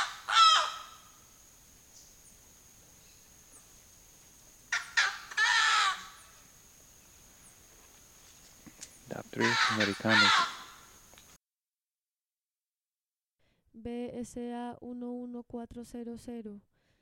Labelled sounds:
Red-throated Caracara (Ibycter americanus)
- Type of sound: song